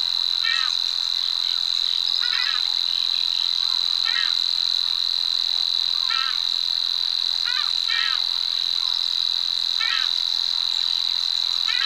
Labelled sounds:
Savi's Warbler (Locustella luscinioides)
- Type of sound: song